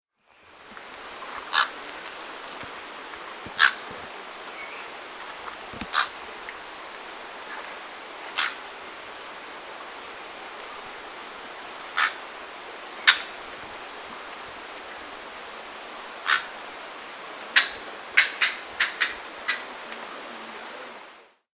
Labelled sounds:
White-headed Wren (Campylorhynchus albobrunneus)
- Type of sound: call
- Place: RNA Las Tangaras near Carmen del Atrato, Antioquia, Colombia
- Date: 2011-02-09 16:00